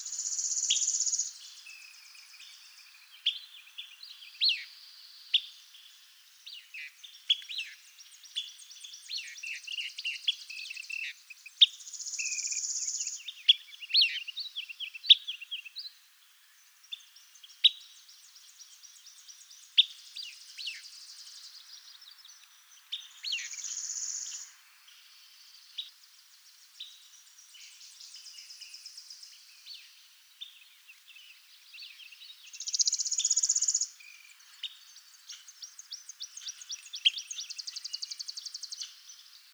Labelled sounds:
Alder Flycatcher (Empidonax alnorum)